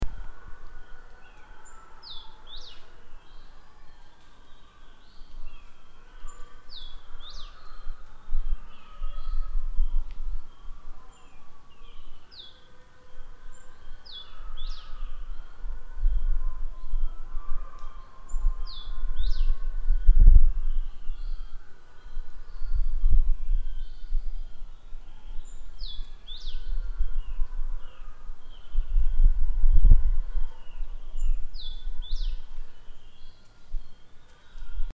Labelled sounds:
Slaty Brushfinch (Atlapetes schistaceus)
- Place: PaSos B01, Villamaría, Caldas, Colombia
- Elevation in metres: 2500
- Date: 2023-01-20 06:00